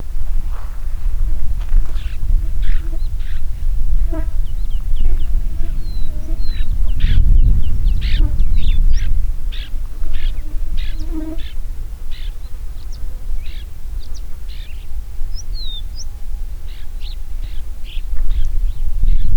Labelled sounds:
Stark's Lark (Spizocorys starki)
- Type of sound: call
- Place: Baia Farta, Baía Farta, Benguela, Angola
- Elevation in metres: 380
- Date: 2021-09-08 09:59